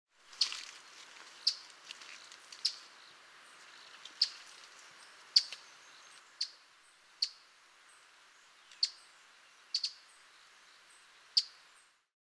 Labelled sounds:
Evergreen Forest Warbler (Bradypterus lopezi)
- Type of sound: call
- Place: Arusha National Park, Arusha, Tanzania
- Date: 2019-11-08 16:30